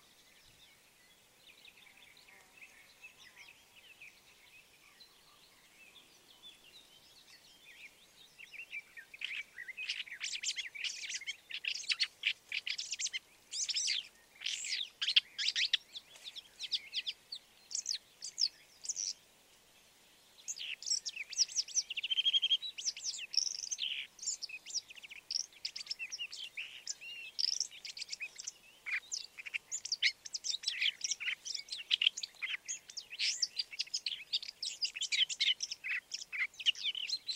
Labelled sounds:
Red-backed Shrike (Lanius collurio)